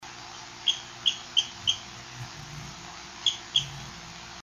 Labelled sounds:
Scale-crested Pygmy Tyrant (Lophotriccus pileatus)
- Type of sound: call
- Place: Pozo del Pato, Peru
- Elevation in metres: 700
- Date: 2007-12-13 12:00